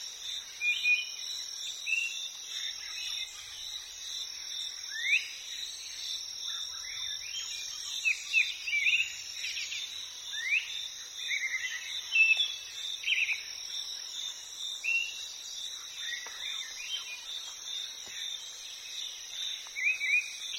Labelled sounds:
White-throated Thrush (Turdus assimilis)
- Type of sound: song